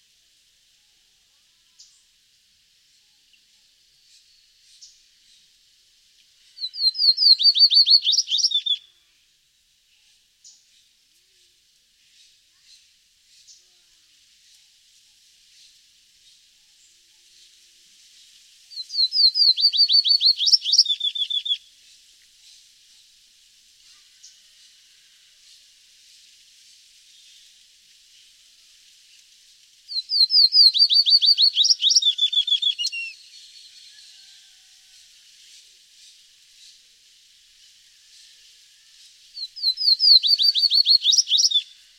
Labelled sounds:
Morelet's Seedeater (Sporophila morelleti)
- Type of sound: song